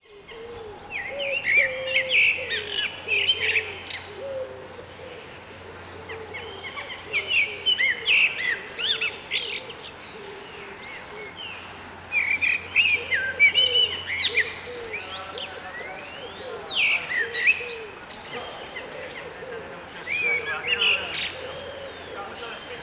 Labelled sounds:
Common Blackbird (Turdus merula)
- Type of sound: song
- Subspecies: merula
- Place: Área Metropolitalitana y Corredor del Henares (near Madrid), Madrid, Comunidad de Madrid, Spain
- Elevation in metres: 600
- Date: 2015-03-03 17:00
- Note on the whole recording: Sennheiser ME66 + K6 + FEL 3.5 MX + Sony PCM-10 Fade in/out with Audacity